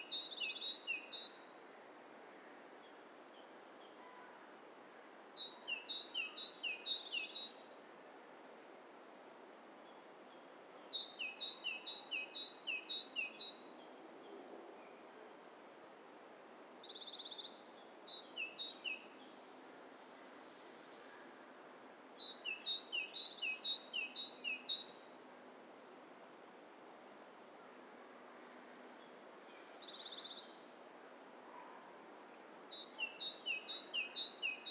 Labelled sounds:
Great Tit (Parus major)
- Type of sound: song